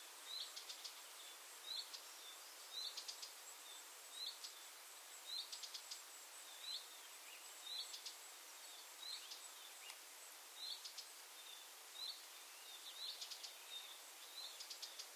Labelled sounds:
Common Redstart (Phoenicurus phoenicurus)
- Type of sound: call